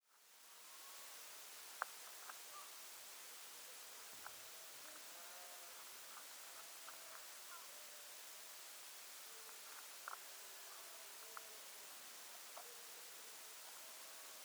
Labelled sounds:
Eurasian Bittern (Botaurus stellaris)
- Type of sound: nocturnal flight call
- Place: Sukaity, Karmana tumani, Navoiy viloyati, Uzbekistan
- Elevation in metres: 320
- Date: 2021-03-22 22:54
- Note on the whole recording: Broken record with only left track. Recorded with Olympus LS-P4 and Primo EM-172 microphones Filters used : High-pass filter 500 Hz -12dB, Fade in, Fade out, Amplify +12dB